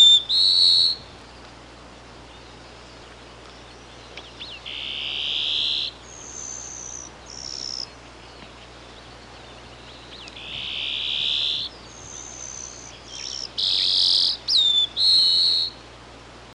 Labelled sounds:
Plain-colored Seedeater (Catamenia inornata)
- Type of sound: song